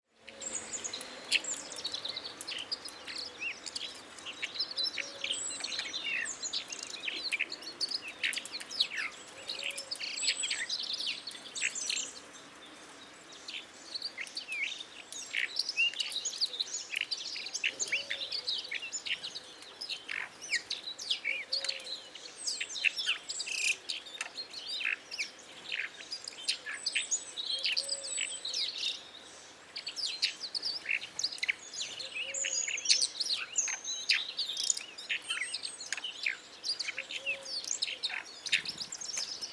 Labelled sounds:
Alpine Accentor (Prunella collaris)
- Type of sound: song, subsong
- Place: Cordes-sur-Ciel, Tarn, Occitanie, France
- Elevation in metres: 280
- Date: 2023-03-12 09:20